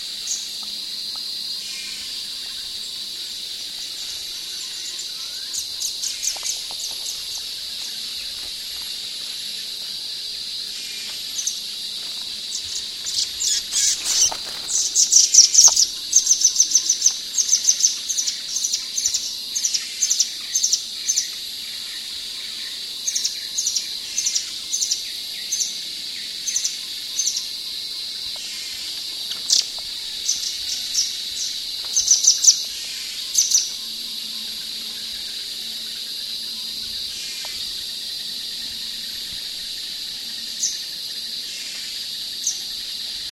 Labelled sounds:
Velvet-fronted Nuthatch (Sitta frontalis)
- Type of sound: call